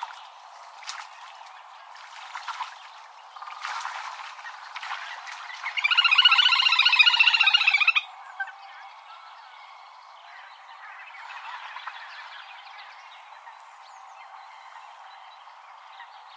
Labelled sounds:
Little Grebe (Tachybaptus ruficollis)
- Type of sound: song